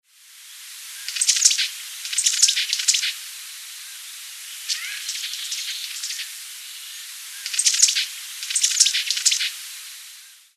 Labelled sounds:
Red-tailed Comet (Sappho sparganurus)
- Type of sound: song
- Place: Acambuco, Tartagal, Salta, Argentina
- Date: 2005-03-10